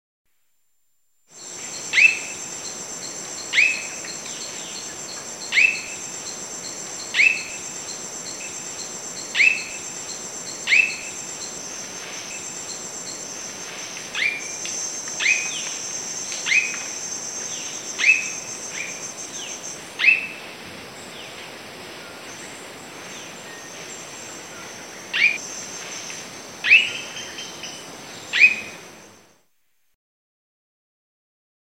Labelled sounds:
Blue-rumped Manakin (Lepidothrix isidorei)
- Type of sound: call
- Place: Colombia